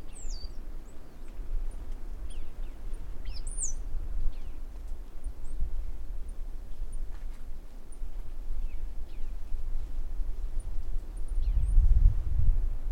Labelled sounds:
Grey-browed Brushfinch (Arremon assimilis)